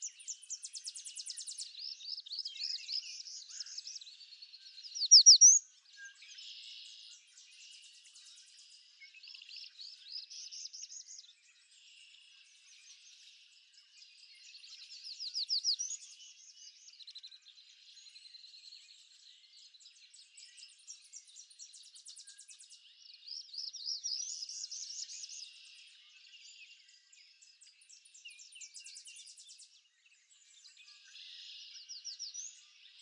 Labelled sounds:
American Redstart (Setophaga ruticilla)
- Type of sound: song